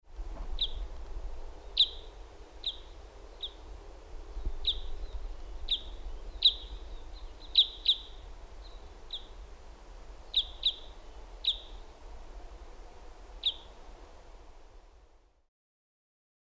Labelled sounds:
Red Crossbill (Loxia curvirostra)
- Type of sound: flight call
- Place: Gmina Lipowiec Kościelny (near Cegielnia Lewicka), mławski, mazowieckie, Poland
- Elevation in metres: 150
- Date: 2017-01-26 09:00